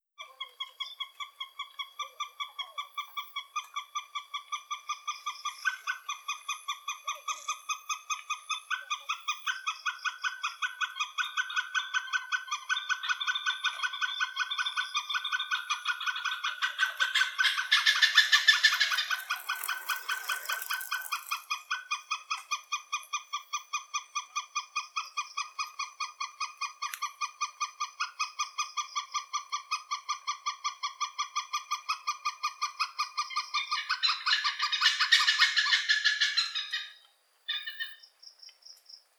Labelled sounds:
Oriental Pied Hornbill (Anthracoceros albirostris)
- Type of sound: call
- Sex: female, male
- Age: adult
- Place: Singapore
- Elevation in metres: 0
- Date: 2023-09-09 12:05
- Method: in the hand
- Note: A pair of hornbills dueting. The repeated small notes are from the female. high pass filter at 500 Hz with 16dB roll-off noise reduction (19db, sensitivity 5.5)